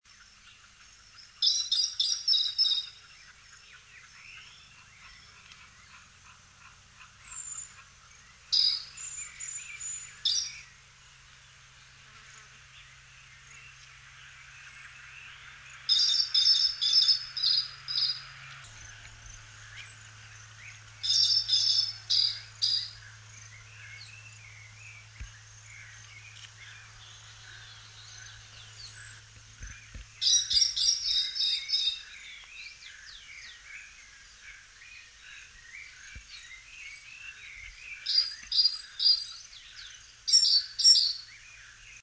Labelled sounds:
Blacksmith Thrush (Turdus subalaris)
- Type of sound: song
- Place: Estancia Las Marías, Santo Tomé, Corrientes, Argentina
- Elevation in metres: 170
- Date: 1984-10-19 18:00
- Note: A thrush singing in a large patch of dense native forest